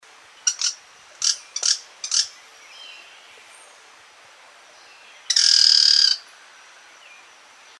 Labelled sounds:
Black-and-white Tody-Flycatcher (Poecilotriccus capitalis)
- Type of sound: call
- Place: Quebrada Mishquiyacu, Moyobamba, Peru
- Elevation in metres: 1600
- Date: 2010-12-24